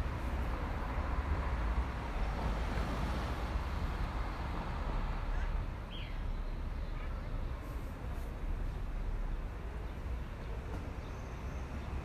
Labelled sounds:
Chilean Elaenia (Elaenia chilensis)